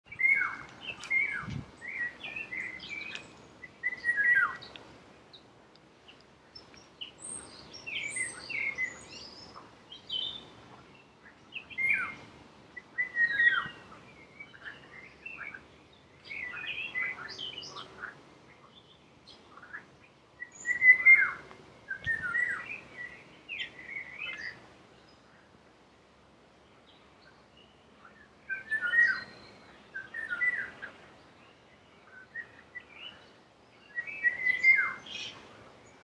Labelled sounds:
Eurasian Golden Oriole (Oriolus oriolus)
- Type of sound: song
- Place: Gudo, Bellinzona, Ticino, Switzerland
- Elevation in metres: 200
- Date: 2017-05-05 09:30